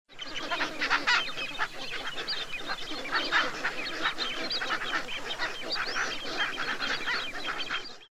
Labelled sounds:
Ruddy-headed Goose (Chloephaga rubidiceps)
- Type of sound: call
- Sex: female
- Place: Laguna Las Toscas, San Cayetano, Pcia. Buenos Aires, Argentina., Argentina
- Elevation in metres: 50
- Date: 2006-07-20
- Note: Low monosyllabics ko-ko-ko-ko-ko from 10+ females. C. poliocephala females = bisillabycs and more higher kra-ká. Whistles from males without identification